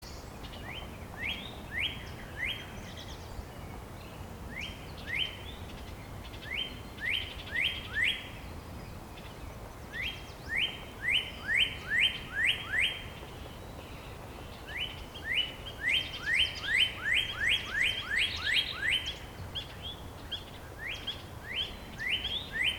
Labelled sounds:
Northern Cardinal (Cardinalis cardinalis)
- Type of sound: song
- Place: Glen Cove, Nassau, New York, United States
- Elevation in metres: 0
- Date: 2015-05-03 15:30